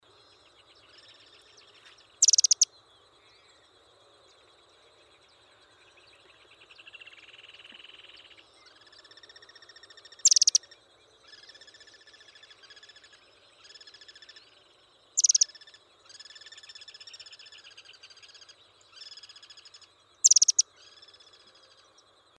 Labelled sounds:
White-crested Tyrannulet (Serpophaga subcristata)
- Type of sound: song
- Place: Barra do Quaraí, Brazil
- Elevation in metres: 70
- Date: 2004-08-27 08:43
- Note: espinilho parkland - different individual from that in XC81702